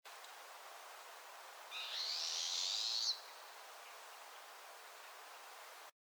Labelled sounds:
Pine Siskin (Spinus pinus)
- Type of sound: call
- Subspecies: macropterus
- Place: La Corona Abajo, Sierra San Pedro Martir, Baja California, Mexico
- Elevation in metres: 2200
- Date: 2001-06-14 19:00